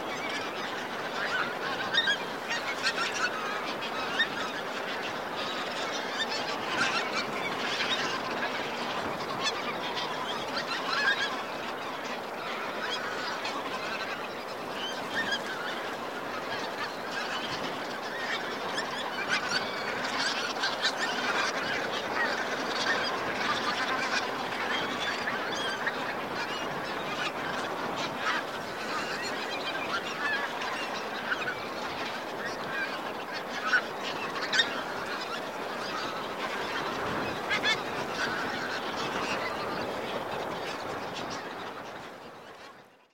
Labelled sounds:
Pink-footed Goose (Anser brachyrhynchus)
- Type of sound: call